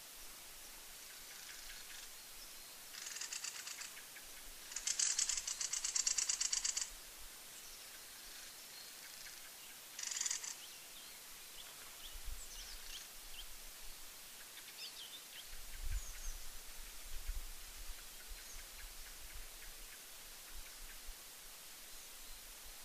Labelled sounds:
Mistle Thrush (Turdus viscivorus)